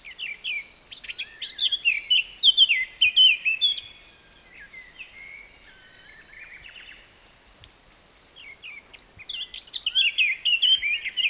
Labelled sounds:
Eurasian Blackcap (Sylvia atricapilla)
- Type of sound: song